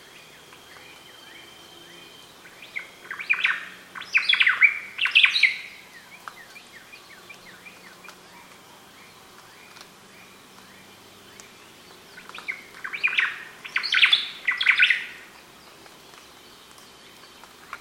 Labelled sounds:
Omao (Myadestes obscurus)